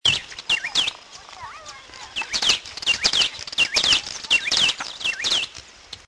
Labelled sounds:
Chubb's Cisticola (Cisticola chubbi)
- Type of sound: song
- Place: Kibungo area, Rwanda
- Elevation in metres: 1500
- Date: 2009-09-13 08:00